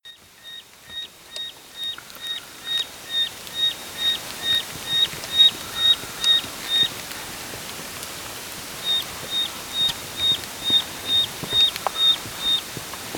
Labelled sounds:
Karoo Eremomela (Eremomela gregalis)
- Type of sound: call, song
- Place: Aberdeen Plain, Western District, Eastern Cape, South Africa
- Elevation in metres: 800
- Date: 2015-07-05 10:00
- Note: Song given by one individual in response to playback. Habitat was somewhat atypical for this species. Sparsely vegetated rocky ridges